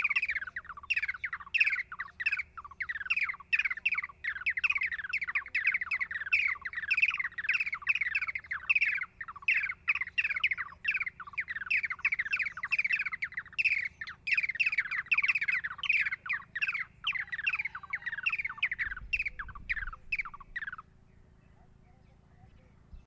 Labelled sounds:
Yellow-breasted Barbet (Trachyphonus margaritatus)
- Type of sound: song